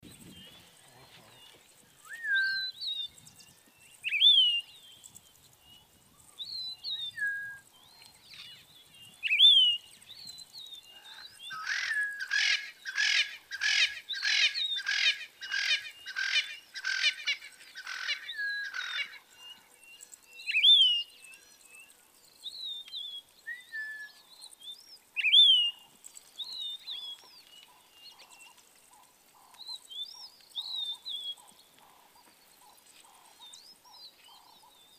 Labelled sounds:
Yellow-throated Longclaw (Macronyx croceus)
- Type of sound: song
- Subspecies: croceus
- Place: East part of Queen Elizabeth National Park, Uganda
- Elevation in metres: 1000
- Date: 2010-06-25 10:54
- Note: bird seen; location approximate